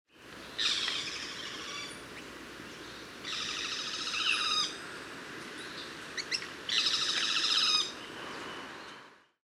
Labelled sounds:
Boat-billed Flycatcher (Megarynchus pitangua)
- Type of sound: call
- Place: Cerro Azul area, Panama
- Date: 2015-02-23 12:00